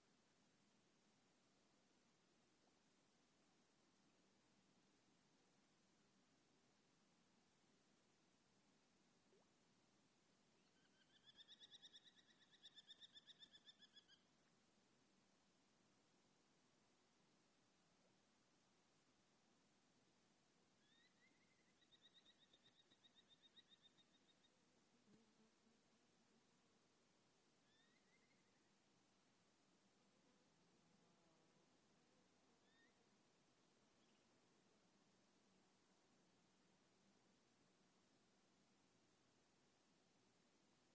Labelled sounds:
Merlin (Falco columbarius)
- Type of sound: call